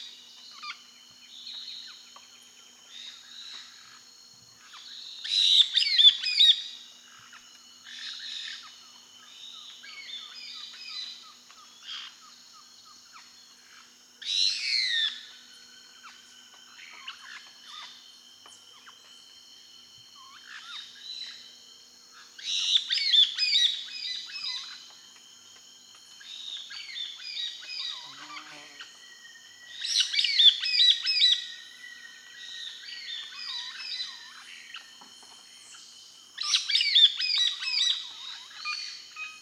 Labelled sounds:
Black-headed Parrot (Pionites melanocephalus)